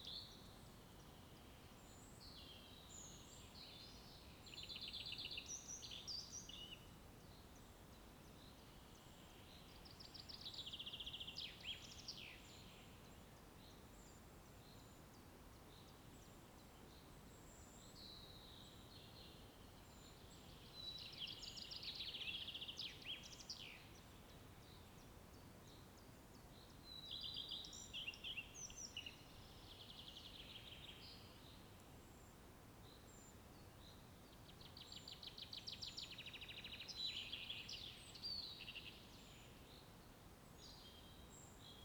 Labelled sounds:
Common Redstart (Phoenicurus phoenicurus)
- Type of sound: song